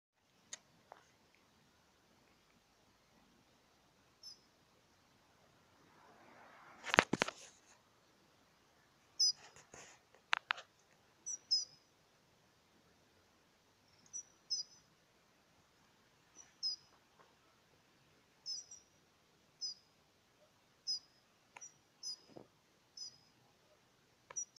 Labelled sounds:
Dunnock (Prunella modularis)
- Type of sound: call
- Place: Saint-Quay-Portrieux, Côtes-d'Armor, Bretagne, France
- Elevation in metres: 40
- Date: 2016-12-07 16:30